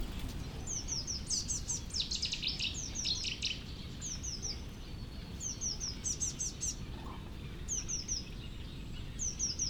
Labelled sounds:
Cetti's Warbler (Cettia cetti)
- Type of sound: song
- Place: Mendip District, (near Westhay), Somerset, England, United Kingdom
- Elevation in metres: 0
- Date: 2019-04-28 06:17